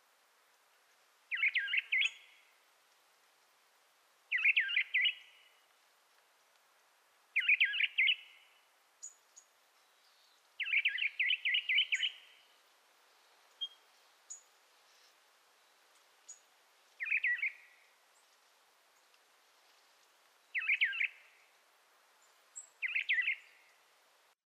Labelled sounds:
Crissal Thrasher (Toxostoma crissale)
- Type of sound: call